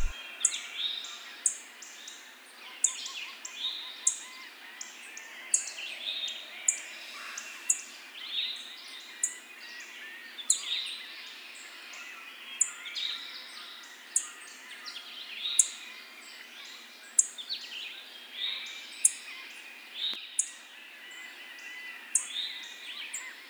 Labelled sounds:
Chipping Sparrow (Spizella passerina)
- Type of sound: call
- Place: Prime Hook, DE, United States
- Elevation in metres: 0
- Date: 2011-05-01 06:15